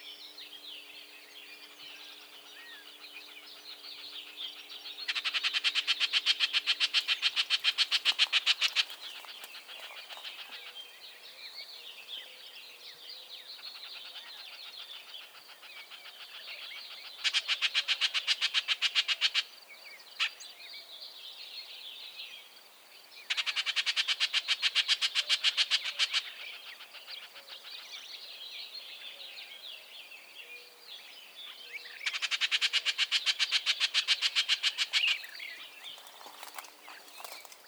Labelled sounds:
Bullock's Oriole (Icterus bullockii)